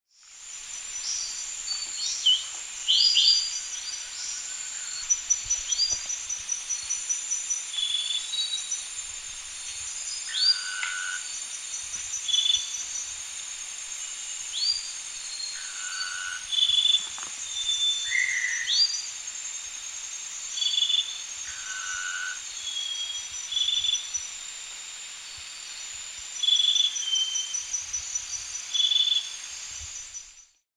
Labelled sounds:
Fulvous-vented Euphonia (Euphonia fulvicrissa)
- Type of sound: call
- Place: RNA El Paujil, Santander, Colombia
- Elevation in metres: 310
- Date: 2011-02-02 07:15